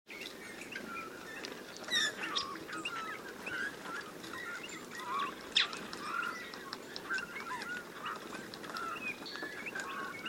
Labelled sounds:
Eurasian Bullfinch (Pyrrhula pyrrhula)
- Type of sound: song
- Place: Källedalen, Fröstorp, Tibro, Västergötland, Sweden
- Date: 2011-02-19 12:01
- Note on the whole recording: Song of several males at bird feeders